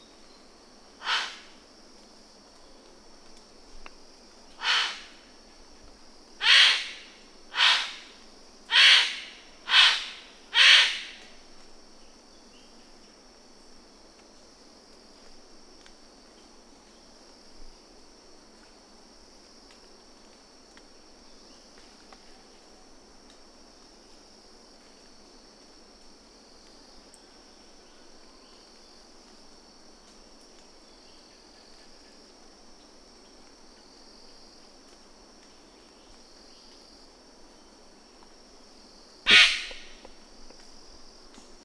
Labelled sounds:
Western Parotia (Parotia sefilata)
- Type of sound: call